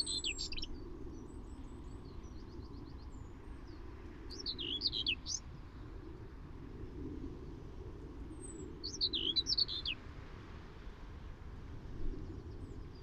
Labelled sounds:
Common Whitethroat (Curruca communis)